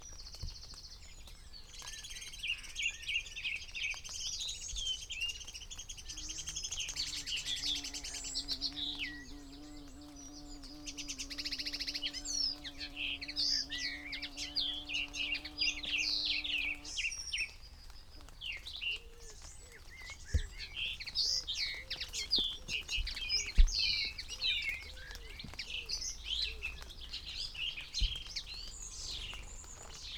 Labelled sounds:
Common Linnet (Linaria cannabina)
- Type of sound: song
- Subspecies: cannabina
- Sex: male
- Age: adult
- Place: Ryedale District (near Weaverthorpe), North Yorkshire, England, United Kingdom
- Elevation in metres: 90
- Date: 2020-06-17 06:09
- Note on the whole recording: Linnet song ... dpa 4060s to Zoom H5 ... not filtered ... background noise ... taken from extended recording ... lav mics clipped to twigs ... moisture falling from trees